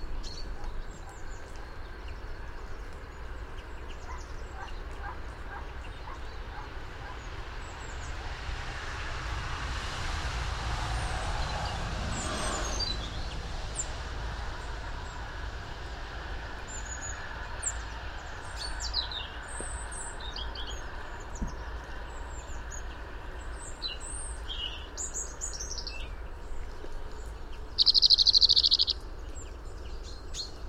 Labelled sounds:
Cirl Bunting (Emberiza cirlus)
- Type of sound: song